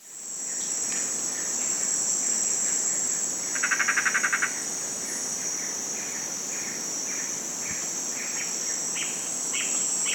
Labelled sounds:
Grey Antbird (Cercomacra cinerascens)
- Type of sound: call, song
- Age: adult
- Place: Porto Alegre camp -- Biological Dynamics of Forest Fragments Project, Brazil
- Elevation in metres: 130
- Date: 2018-07-07 09:57